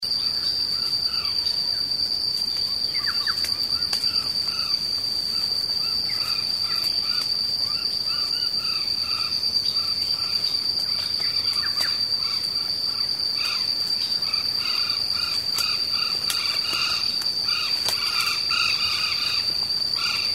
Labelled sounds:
Golden Parakeet (Guaruba guarouba)
- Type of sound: song
- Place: Paragominas, PA, Brazil, Bacia 142
- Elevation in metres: 142
- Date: 2010-09-04 06:32